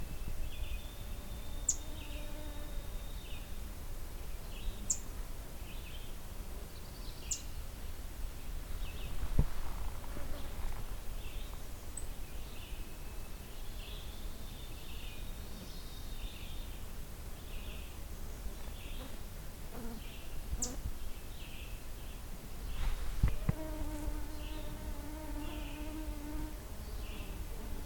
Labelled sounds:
American Redstart (Setophaga ruticilla)
- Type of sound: call
- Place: Lot 42 (near Saint Peters Bay), Kings County, Prince Edward Island, Canada
- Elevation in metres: 50
- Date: 2019-06-29 08:08